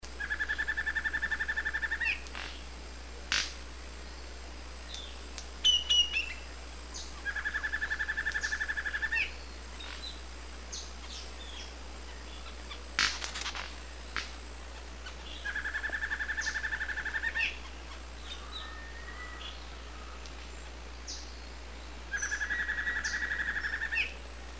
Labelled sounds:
Black-crowned Antshrike (Thamnophilus atrinucha)
- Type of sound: song
- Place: RNA El Paujil, Serrania de las Quinchas, Santander, Colombia
- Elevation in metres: 300
- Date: 2005-02-17 9:30